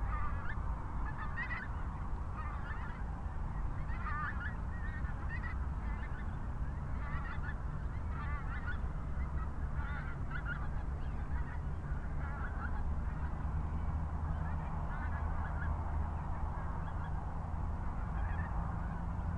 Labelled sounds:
Pink-footed Goose (Anser brachyrhynchus)